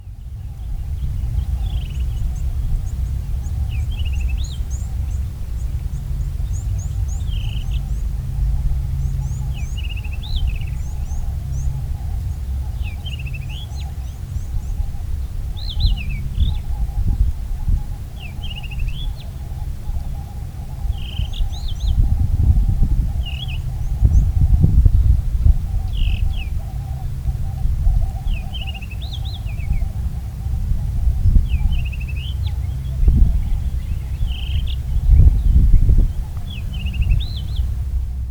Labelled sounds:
Rufous-tailed Scrub Robin (Cercotrichas galactotes)
- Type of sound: song
- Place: Gonse Forest, Burkina Faso
- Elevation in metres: 280
- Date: 2013-03-24 07:15
- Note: Probably nominate ssp., on wintering grounds here. Fairly windy conditions